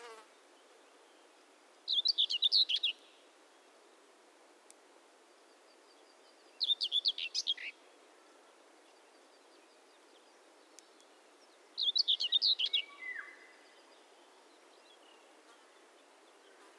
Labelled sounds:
Common Whitethroat (Curruca communis)